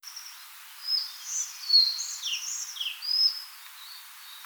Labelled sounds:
Collared Flycatcher (Ficedula albicollis)
- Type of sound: song
- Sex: male
- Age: adult
- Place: Arrondissement de Châlons-en-Champagne (near Belval-en-Argonne), Marne, Grand Est, France
- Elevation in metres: 180
- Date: 2021-05-01 15:30
- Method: in the hand